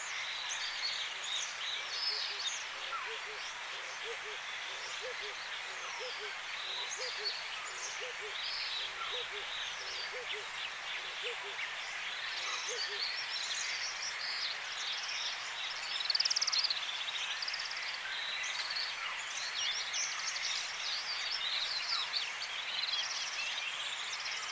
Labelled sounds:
Tacazze Sunbird (Nectarinia tacazze)
- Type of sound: song